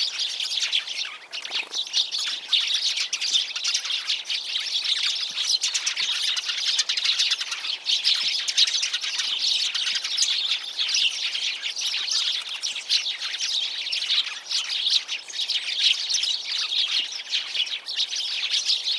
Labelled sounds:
Eurasian Tree Sparrow (Passer montanus)
- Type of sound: call